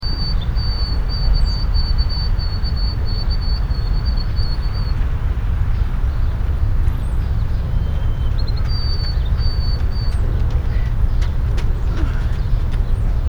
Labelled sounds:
White-throated Sparrow (Zonotrichia albicollis)
- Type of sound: song
- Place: New York, New York County, New York, United States
- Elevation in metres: 30
- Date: 2019-04-09 14:40